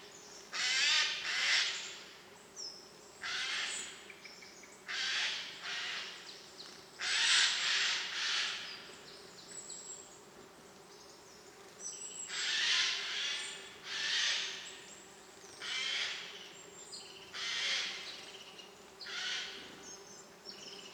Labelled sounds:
Eurasian Jay (Garrulus glandarius)
- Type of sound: call